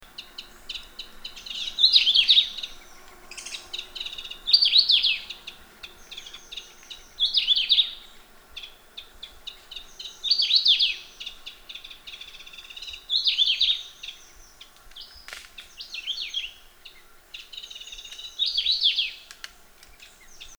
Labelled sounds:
Buff-cheeked Greenlet (Pachysylvia muscicapina)
- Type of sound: song
- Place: Comodoro, State of Mato Grosso, Brazil
- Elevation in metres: 550
- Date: 2019-03-12 07:00